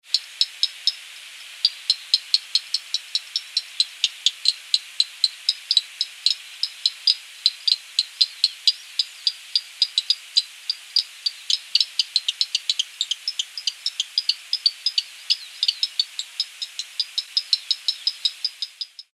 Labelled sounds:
Streak-fronted Thornbird (Phacellodomus striaticeps)
- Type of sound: song
- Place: El Mollar, Tafi del Valle, Argentina
- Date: 1995-01-06